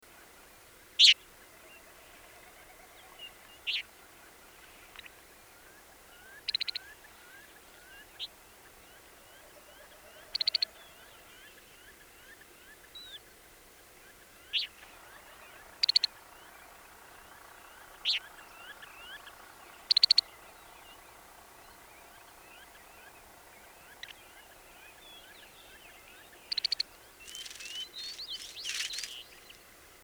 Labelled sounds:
Smith's Longspur (Calcarius pictus)
- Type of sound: call
- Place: Surfbird Mountain, Dempster Highway KM 98, Yukon, Canada
- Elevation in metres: 1200
- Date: 2014-06-05 23:00